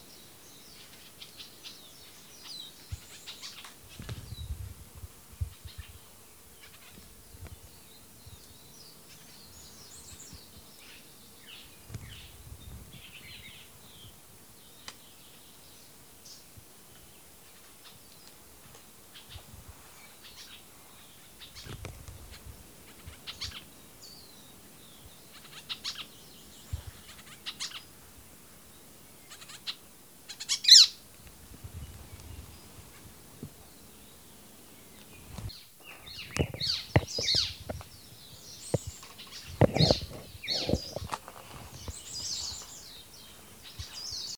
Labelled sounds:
Kauai Elepaio (Chasiempis sclateri)